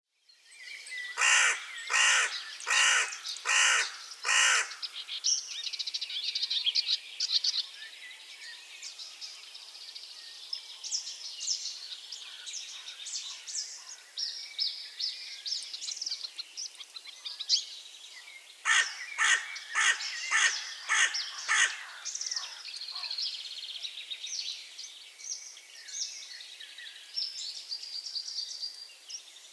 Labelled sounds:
Hooded Crow (Corvus cornix)
- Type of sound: call
- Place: Lümanda vald, Saaremaa, Estonia
- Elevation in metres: 0
- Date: 2017-06-07 21:28